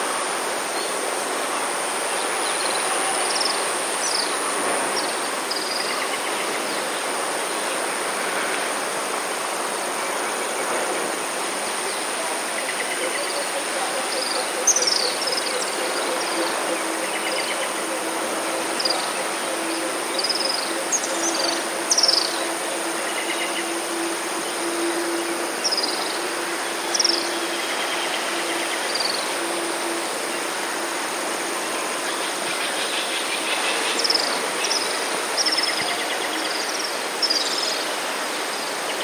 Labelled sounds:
Little Swift (Apus affinis)
- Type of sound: song
- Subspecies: singalensis
- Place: Valvan Dam, Lonavala, India
- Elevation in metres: 600
- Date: 2011-04-07 18:44
- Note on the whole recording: Group of birds flying overhead while calling